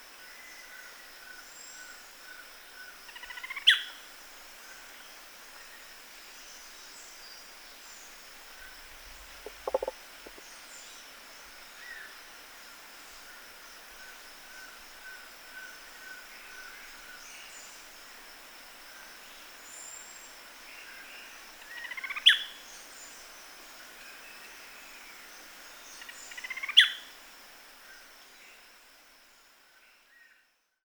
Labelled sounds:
Greyish Mourner (Rhytipterna simplex)
- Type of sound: canto